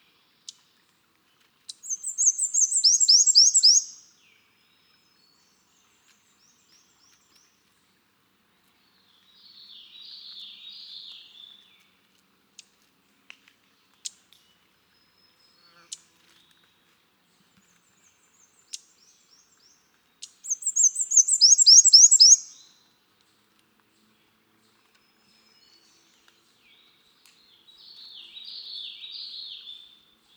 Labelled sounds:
Black-and-white Warbler (Mniotilta varia)
- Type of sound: song